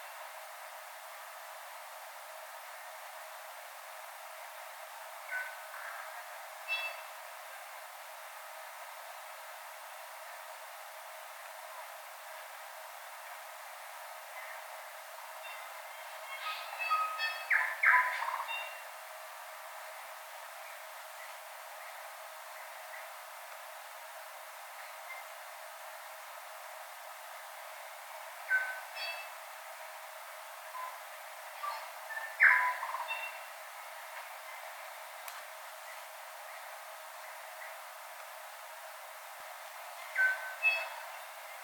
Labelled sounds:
New Zealand Bellbird (Anthornis melanura)
- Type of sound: song